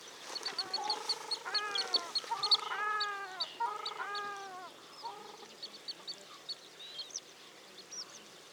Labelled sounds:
Little Stint (Calidris minuta)
- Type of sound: flight call
- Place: Durgun, Khovd, Mongolia
- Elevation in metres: 1200
- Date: 2022-09-03 09:00